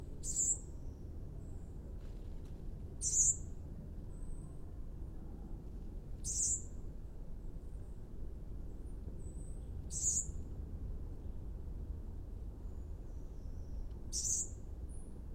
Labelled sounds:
Golden-browed Warbler (Basileuterus belli)
- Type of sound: call
- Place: Mex DF entrance Desierto de los Leones, Mexico
- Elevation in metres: 2900
- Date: 2016-07-28 08:30
- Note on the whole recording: wildtronics mono amplified handled, DR05